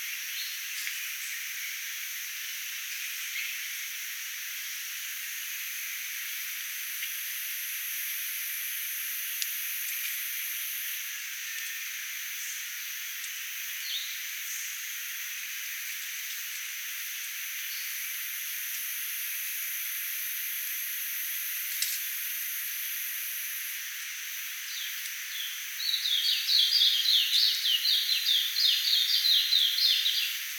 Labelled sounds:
Southern Yellow White-eye (Zosterops anderssoni)
- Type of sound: song